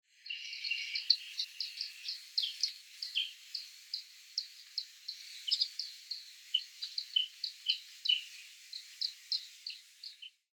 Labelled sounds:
Plain Prinia (Prinia inornata)
- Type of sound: call
- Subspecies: extensicauda
- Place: Cape Nanhui, China
- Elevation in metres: 0
- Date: 2021-02-22 11:00
- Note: Galaxy S10+